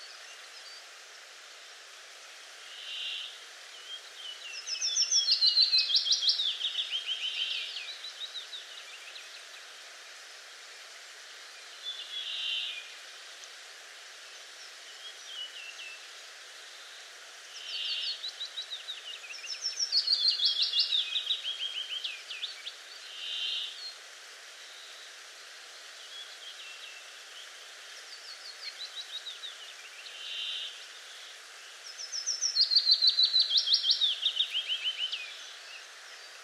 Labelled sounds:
Willow Warbler (Phylloscopus trochilus)
- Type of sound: song